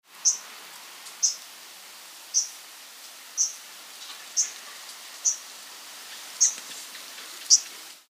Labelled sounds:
Arctic Warbler (Phylloscopus borealis)
- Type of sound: call
- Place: Pratas Island, Taiwan
- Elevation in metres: 1
- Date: 2010-10-12 06:20
- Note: calling in the bush, with Sony PCM M-10